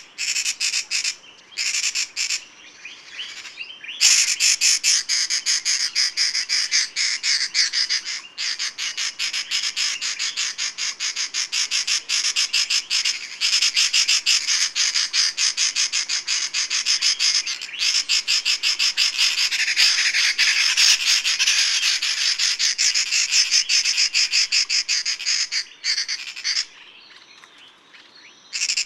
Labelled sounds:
Blackcap Babbler (Turdoides reinwardtii)